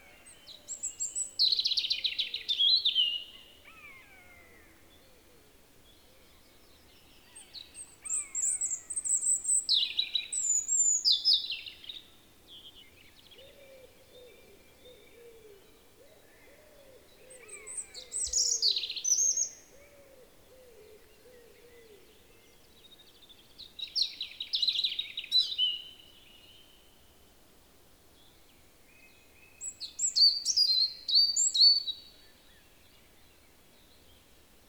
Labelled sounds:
European Robin (Erithacus rubecula)
- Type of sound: song